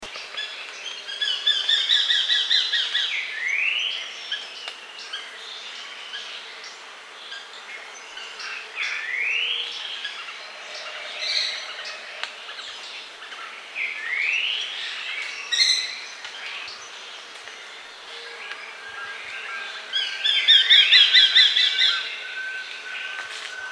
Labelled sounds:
Bat Falcon (Falco rufigularis)
- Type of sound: call
- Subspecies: petoensis
- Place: Tecuitata (pueblo), San Blas, Nayarit, Mexico
- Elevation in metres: 240
- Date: 2015-04-09 08:34